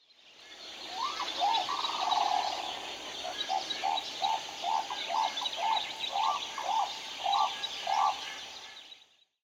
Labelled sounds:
Brolga (Antigone rubicunda)
- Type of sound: song
- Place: Kakadu National Park (near Kakadu), Northern Territory, Australia
- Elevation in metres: 10
- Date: 2012-08-15 06:30